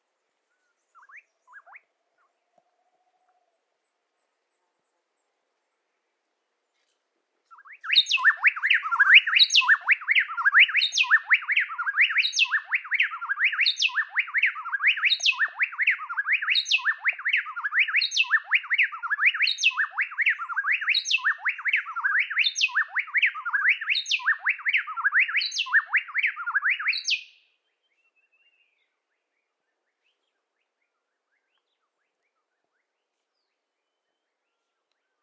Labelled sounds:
Plain-tailed Wren (Pheugopedius euophrys)
- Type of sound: duet, song
- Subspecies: euophrys
- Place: Calacali (near Quito), Distrito Metropolitano de Quito, Pichincha, Ecuador
- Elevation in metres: 3000
- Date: 2016-01-26 08:00